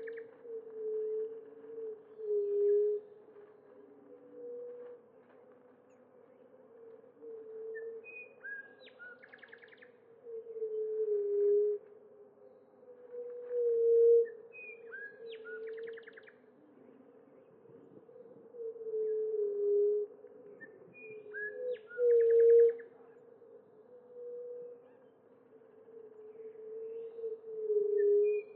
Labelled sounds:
White-tipped Dove (Leptotila verreauxi)
- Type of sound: song